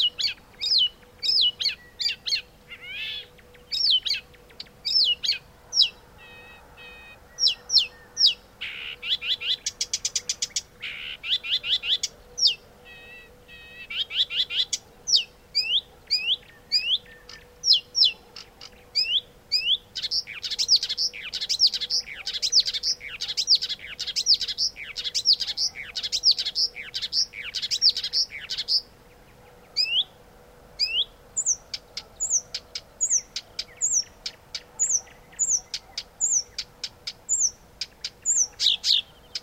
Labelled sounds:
Blyth's Reed Warbler (Acrocephalus dumetorum)
- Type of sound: song